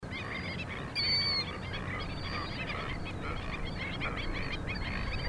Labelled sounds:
Neotropic Cormorant (Nannopterum brasilianum)
- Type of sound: call
- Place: Glendale Recharge Ponds, Maricopa County, Arizona, United States
- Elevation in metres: 320
- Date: 2014-07-16 08:53